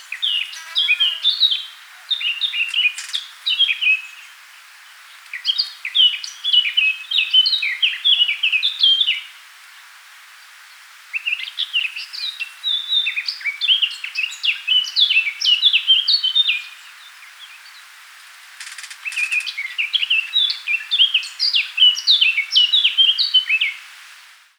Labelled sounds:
Eurasian Blackcap (Sylvia atricapilla)
- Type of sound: song